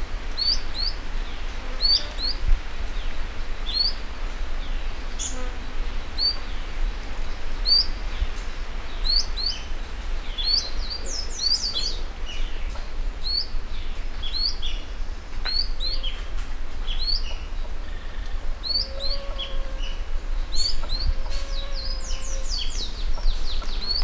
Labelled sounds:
Salvadori's Antwren (Myrmotherula minor)
- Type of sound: song